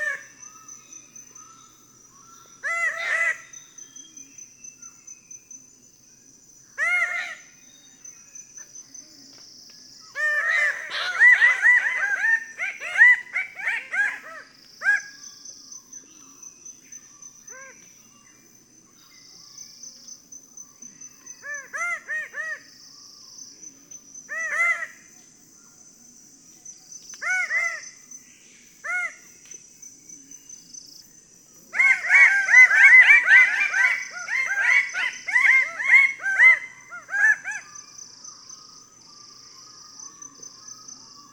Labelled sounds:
Red Bird-of-paradise (Paradisaea rubra)
- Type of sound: song